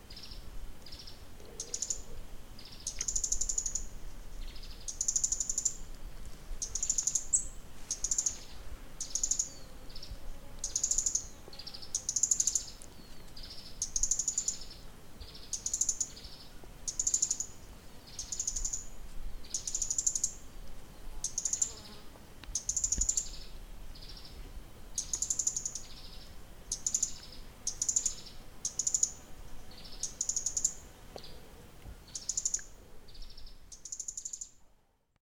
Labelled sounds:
Fire-breasted Flowerpecker (Dicaeum ignipectus)
- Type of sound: song